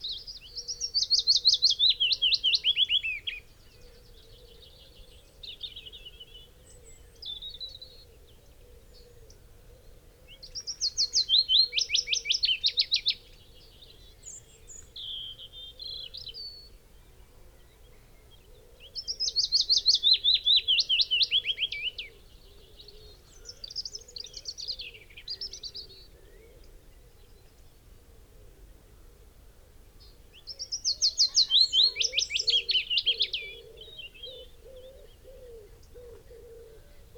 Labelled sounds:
Willow Warbler (Phylloscopus trochilus)
- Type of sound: song